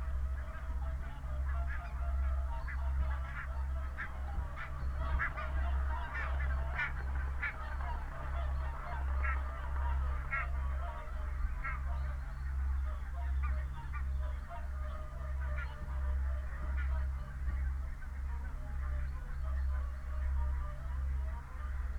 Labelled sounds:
Barnacle Goose (Branta leucopsis)